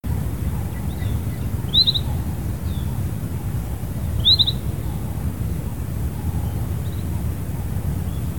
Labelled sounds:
Cape Canary (Serinus canicollis)
- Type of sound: call
- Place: Kastanjeberg, Stellenbosch, Cape Winelands, Western Cape, South Africa
- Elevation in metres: 260
- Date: 2016-01-20 08:30
- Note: This call was recorded in the natural Fynbos patch on a Stellenbosch Farm on 20 January 2016